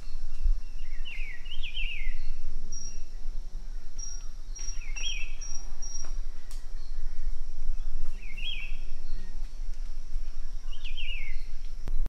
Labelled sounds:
Buff-throated Saltator (Saltator maximus)
- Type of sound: song